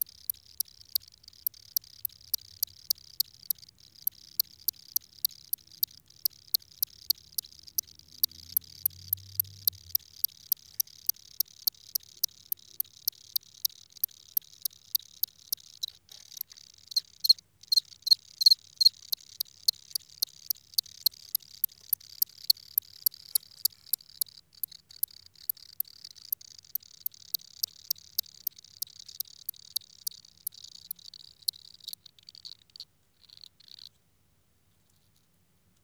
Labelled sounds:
Field Cricket (Gryllus campestris)
- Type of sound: courtship song